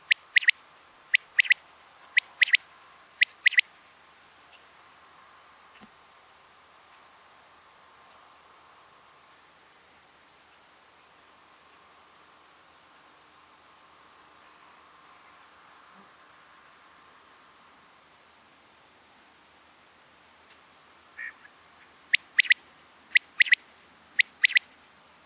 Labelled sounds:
Common Quail (Coturnix coturnix)
- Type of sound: song
- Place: Wuustwezel, Antwerpen, Vlaanderen, Belgium
- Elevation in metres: 10
- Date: 2019-07-20 00:00